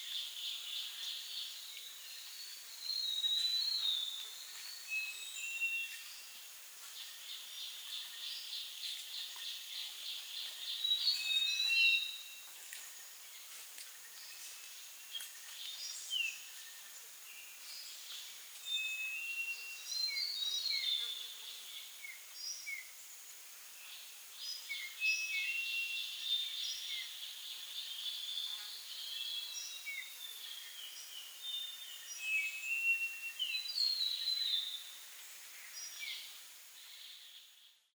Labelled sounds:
Uganda Woodland Warbler (Phylloscopus budongoensis)
- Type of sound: call